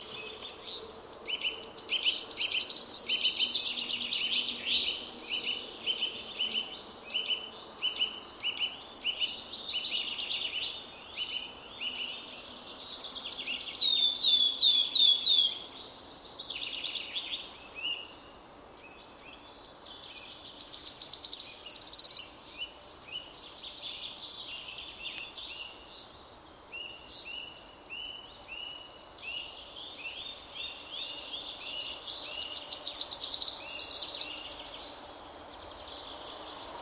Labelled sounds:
Wood Warbler (Phylloscopus sibilatrix)
- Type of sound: song
- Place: Vouillé, Vienne, Nouvelle-Aquitaine, France
- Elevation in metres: 140
- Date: 2017-04-13 08:00
- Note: Mixed forest. A male newly arrived (first observation of the species for this year)